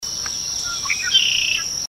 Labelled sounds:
Red-winged Blackbird (Agelaius phoeniceus)
- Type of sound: song
- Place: Sapp Rd. Greene County, Tennessee, United States
- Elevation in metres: 150
- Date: 2012-06-17